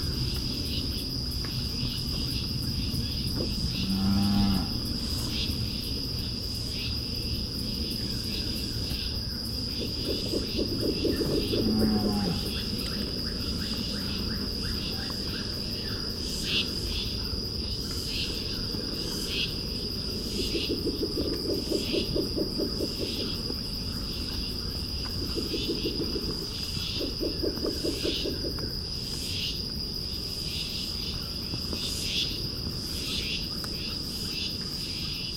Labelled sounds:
Spectacled Owl (Pulsatrix perspicillata)
- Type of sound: song